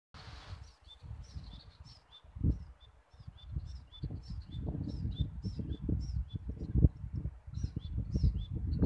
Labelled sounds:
Collared Sunbird (Hedydipna collaris)
- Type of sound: song
- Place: kwakilusu, oloitoktok, Kenya
- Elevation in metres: 1400
- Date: 2017-06-16 12:47